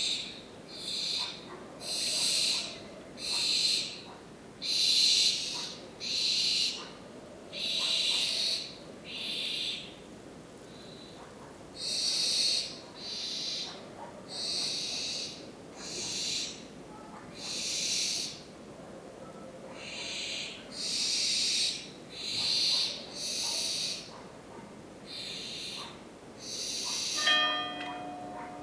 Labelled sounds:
Western Barn Owl (Tyto alba)